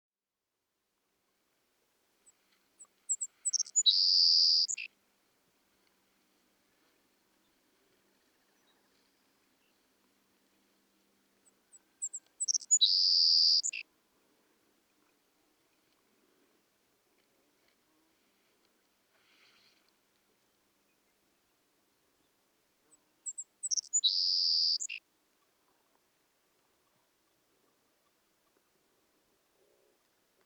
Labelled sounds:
Savannah Sparrow (Passerculus sandwichensis)
- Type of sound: song
- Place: Nome, Nome Census Area, Alaska, United States
- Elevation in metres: 0
- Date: 2017-06-06 06:20